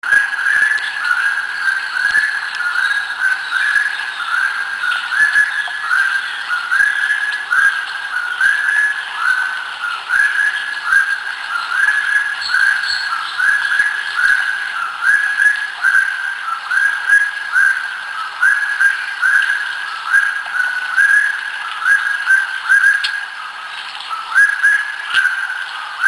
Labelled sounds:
Slaty-breasted Wood Rail (Aramides saracura)
- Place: APA Macaé de Cima - Nova Friburgo, Brazil
- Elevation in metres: 1100
- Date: 2009-11-15